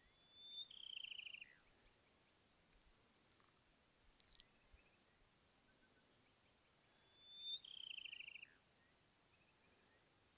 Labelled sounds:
African Rock Pipit (Anthus crenatus)
- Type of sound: song